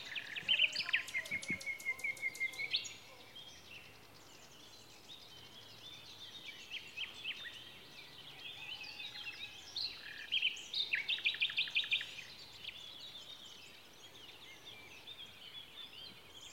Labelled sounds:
Common Nightingale (Luscinia megarhynchos)
- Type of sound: song
- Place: Avescentrum Senné, Slovakia
- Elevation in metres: 0098
- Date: 2023-05-02 09:00